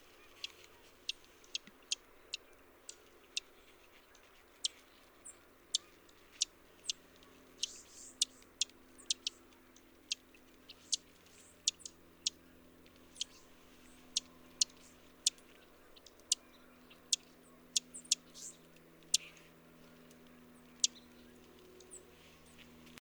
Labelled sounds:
LeConte's Sparrow (Ammospiza leconteii)